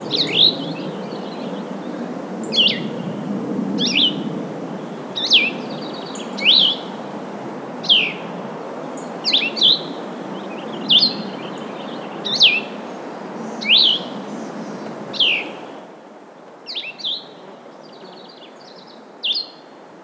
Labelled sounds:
Plumbeous Vireo (Vireo plumbeus)
- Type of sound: song
- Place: Big Rock Creek Road, San Gabriel Mountains, Los Angeles County, California, United States
- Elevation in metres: 1800
- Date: 2019-06-02 15:14
- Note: Songs recorded in thick canyon live oaks in somewhat windy conditions. Unusual location for this species. Uploaded primarily for documentation. This area appears to be a contact zone between Cassin's vireo and plumbeous vireo and it's possible that this could be a hybrid. Equipment: Sony PCM-M10 and a Sennheiser ME67. Edits: trimmed and normalized to -3 dB